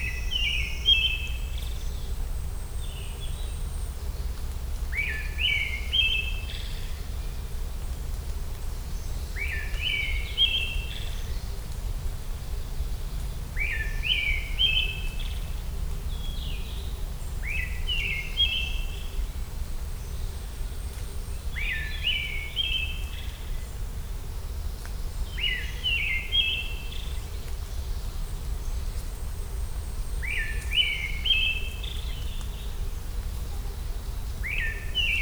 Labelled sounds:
Pale Thrush (Turdus pallidus)
- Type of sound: song